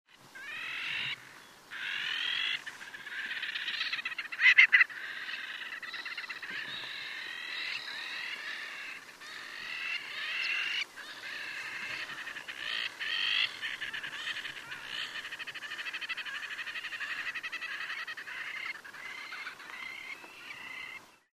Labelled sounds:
Crowned Lapwing (Vanellus coronatus)
- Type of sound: call
- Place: Chelmsford Nature Reserve, Kwazulu-Natal, South Africa
- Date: 2014-10-26 07:00